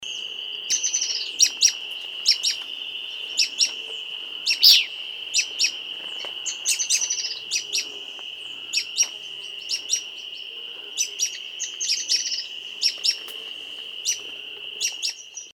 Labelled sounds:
Streak-capped Spinetail (Cranioleuca hellmayri)
- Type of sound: call, song
- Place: RNA El Dorado, Sierra de Santa Marta, Magdalena, Colombia
- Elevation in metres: 1960
- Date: 2012-04-14 08:57
- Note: Open area with bushes and scrub near montane forest. After playback